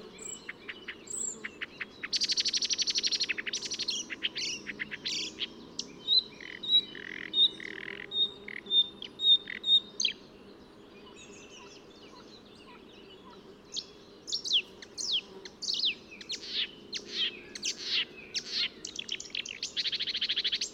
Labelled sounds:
Marsh Warbler (Acrocephalus palustris)
- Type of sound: song